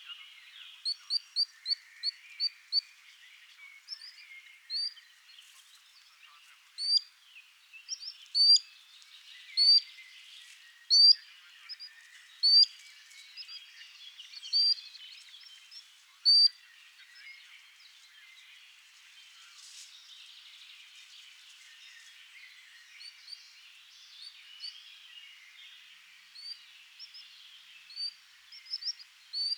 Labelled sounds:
Common Sandpiper (Actitis hypoleucos)